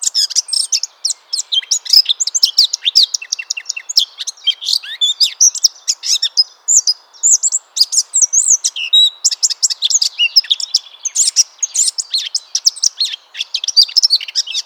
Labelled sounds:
Eurasian Blackcap (Sylvia atricapilla)
- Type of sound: subsong